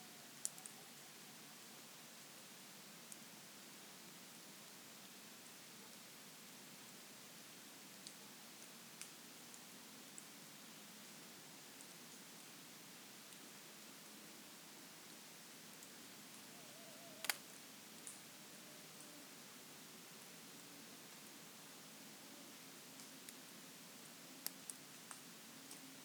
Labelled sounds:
Tawny Owl (Strix aluco)
- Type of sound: song